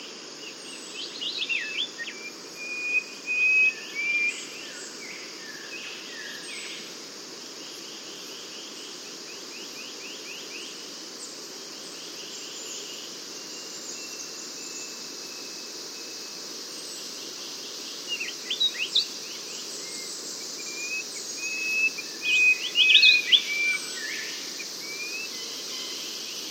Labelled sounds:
Cinnamon-breasted Whistler (Pachycephala johni)
- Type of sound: song
- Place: Obi, South Halmahera Regency, North Maluku, Indonesia
- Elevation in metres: 40
- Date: 2017-07-18 08:30